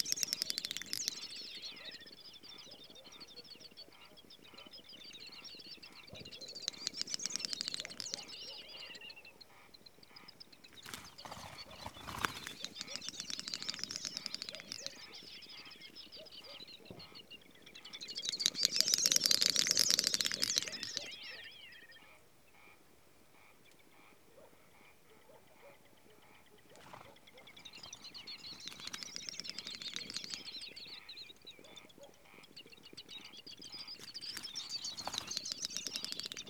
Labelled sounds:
Great Snipe (Gallinago media)